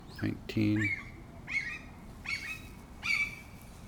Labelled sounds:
Red-shouldered Hawk (Buteo lineatus)
- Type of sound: call
- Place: Arcata, Humboldt County, California, United States
- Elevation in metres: 10
- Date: 2015-08-28 19:35